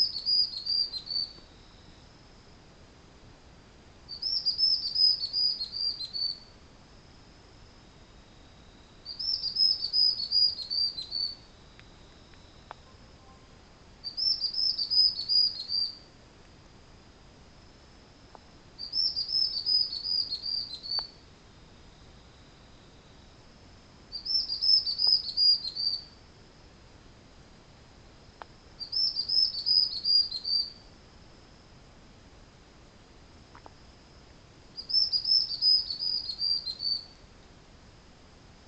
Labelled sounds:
White-bibbed Antbird (Myrmoderus loricatus)
- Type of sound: song